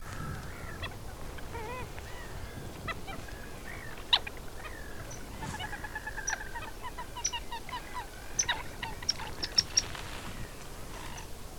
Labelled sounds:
Common Gallinule (Gallinula galeata)